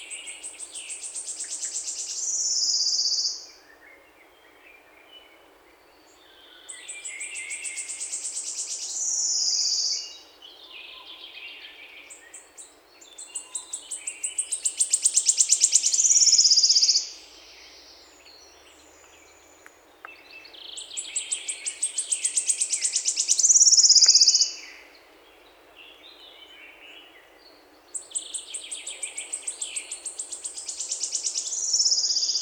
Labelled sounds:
Wood Warbler (Phylloscopus sibilatrix)
- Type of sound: song